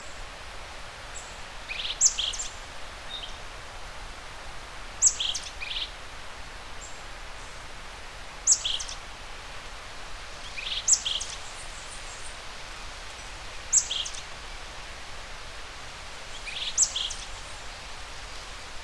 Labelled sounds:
Olive-backed Euphonia (Euphonia gouldi)
- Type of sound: song
- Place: Lacanja, Chiapas, Mexico
- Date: 2003-04-09 17:00
- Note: ID certainty 100%. (Archiv. tape 163 side A track 46 seq. A)